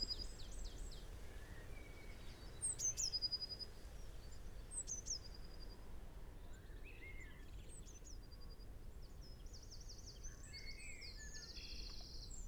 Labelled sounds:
Eurasian Blue Tit (Cyanistes caeruleus)
- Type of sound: call
- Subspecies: obscurus
- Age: adult
- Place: Ryedale District (near West Lutton), North Yorkshire, England, United Kingdom
- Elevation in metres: 90
- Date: 2022-05-12 06:48
- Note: Blue tit call ... not edited ... back ground noise